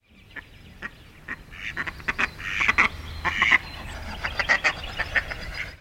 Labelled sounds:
Mallard (Anas platyrhynchos)
- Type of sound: call
- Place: Jyväskylä, Central Finland, Finland
- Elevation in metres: 80
- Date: 2009-05-25 07:00